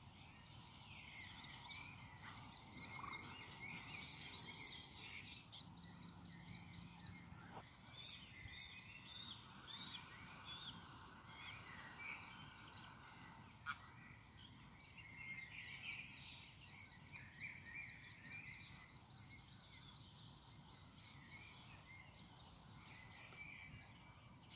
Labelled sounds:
Little Grebe (Tachybaptus ruficollis)
- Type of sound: begging call